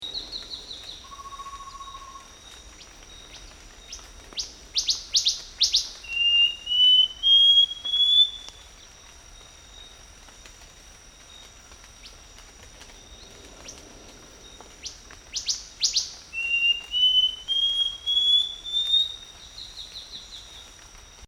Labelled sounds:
Scaly-crowned Babbler (Malacopteron cinereum)
- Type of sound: song
- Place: Panti Bird Sanctuary, Johor, Malaysia
- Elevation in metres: 30
- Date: 2017-04-09 07:15